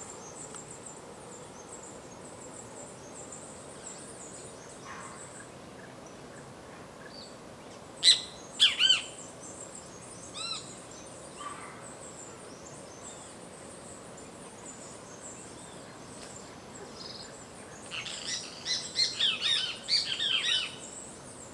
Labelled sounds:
Great Kiskadee (Pitangus sulphuratus)